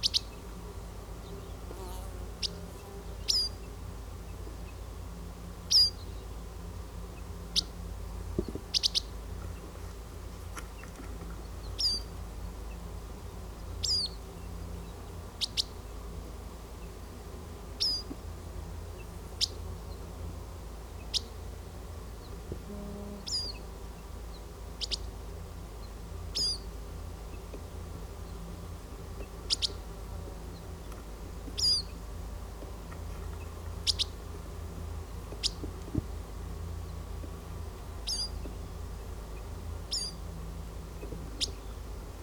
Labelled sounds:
Rock Sparrow (Petronia petronia)
- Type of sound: call